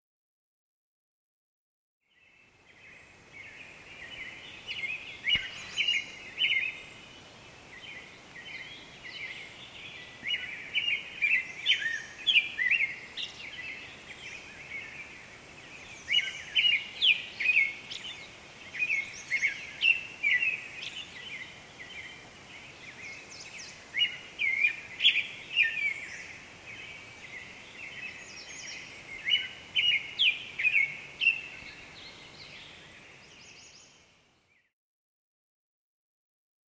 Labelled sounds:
American Robin (Turdus migratorius)
- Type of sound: song
- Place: Fraser-Fort George F (near Prince George), Fraser-Fort George, British Columbia, Canada
- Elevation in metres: 650
- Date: 2016-06-24 18:48
- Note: Recorded in a swampy slough along the Beaver FSR